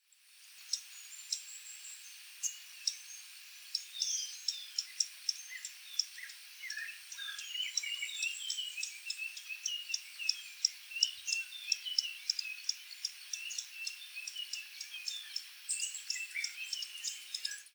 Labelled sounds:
Thick-billed Flowerpecker (Dicaeum agile)
- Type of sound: call
- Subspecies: pallescens
- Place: Nong Khiaw, Luang Prabang, Laos
- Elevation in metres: 400
- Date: 2022-04-13 07:15
- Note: 1 or 2 birds calling while feeding and moving through canopy